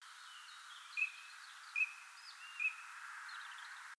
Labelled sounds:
Eurasian Teal (Anas crecca)
- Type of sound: call, flight call
- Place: Ambazac, Haute-Vienne, Nouvelle-Aquitaine, France
- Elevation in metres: 360
- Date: 2021-04-12 19:30